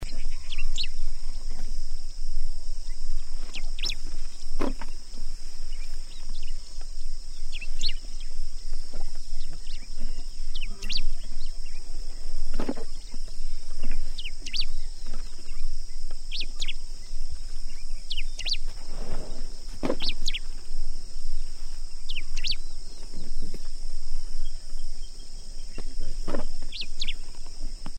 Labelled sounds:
Bristled Grassbird (Schoenicola striatus)
- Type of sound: song
- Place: Kaziranga National Park, Assam near park entrance, India
- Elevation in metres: 80
- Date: 2011-04-13 06:40